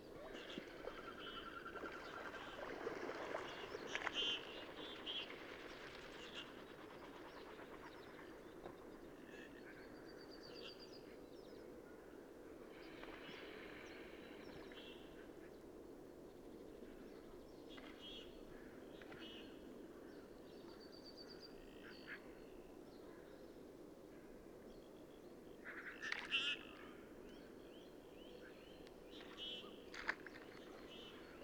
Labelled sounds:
Common Goldeneye (Bucephala clangula)